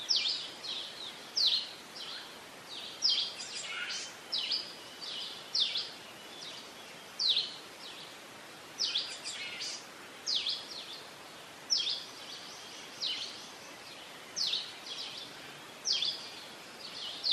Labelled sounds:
Chivi Vireo (Vireo chivi)
- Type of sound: song